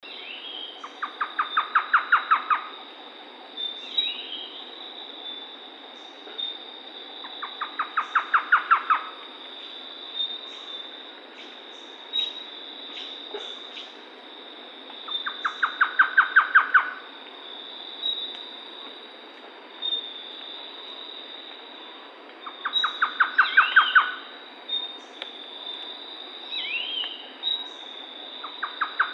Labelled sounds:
Orange-breasted Trogon (Harpactes oreskios)
- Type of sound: song
- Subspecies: dulitensis
- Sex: male
- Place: Bakalalan to Mt Murud trail, Sarawak, Malaysia
- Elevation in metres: 1150
- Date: 2014-04-13 08:25
- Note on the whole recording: Response of XC207813 to playback. Same bird as XC207814, XC207815